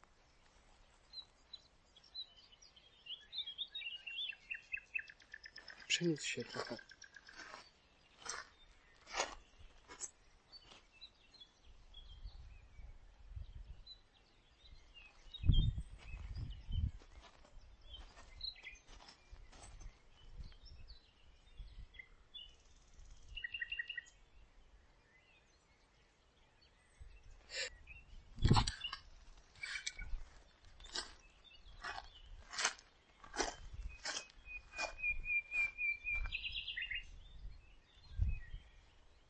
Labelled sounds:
Common Nightingale (Luscinia megarhynchos)
- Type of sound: song